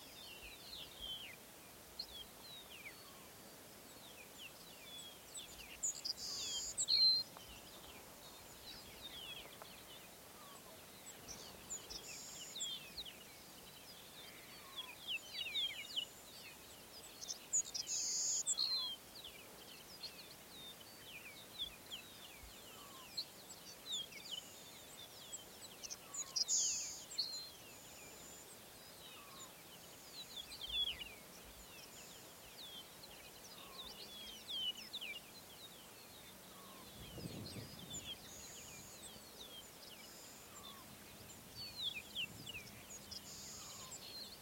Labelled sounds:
Savannah Sparrow (Passerculus sandwichensis)
- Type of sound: song